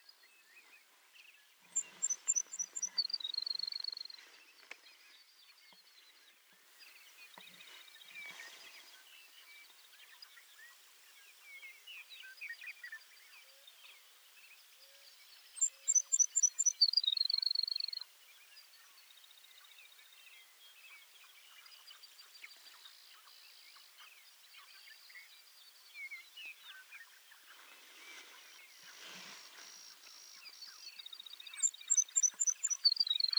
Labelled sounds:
Baird's Sparrow (Centronyx bairdii)
- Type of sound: song